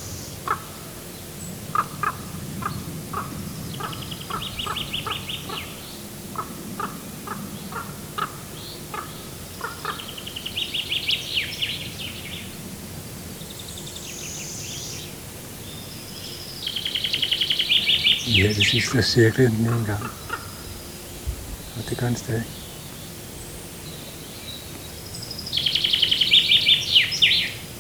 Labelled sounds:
Northern Raven (Corvus corax)
- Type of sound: call